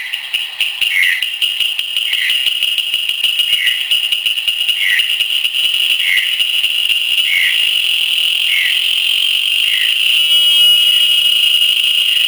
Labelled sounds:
Channel-billed Toucan (Ramphastos vitellinus)
- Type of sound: call